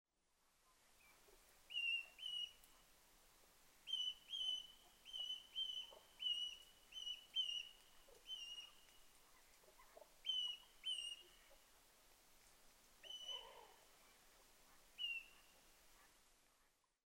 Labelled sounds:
Grey Plover (Pluvialis squatarola)
- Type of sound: call
- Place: Akcja Siemianowka Bird Ringing Station (near Siemianowka), Podlaskie Voivodeship, Poland
- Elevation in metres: 150
- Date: 2020-09-29 00:00